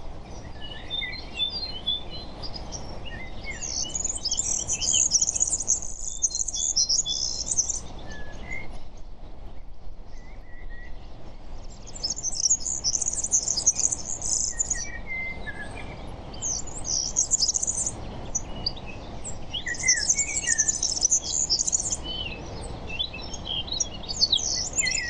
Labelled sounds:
European Serin (Serinus serinus)
- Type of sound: song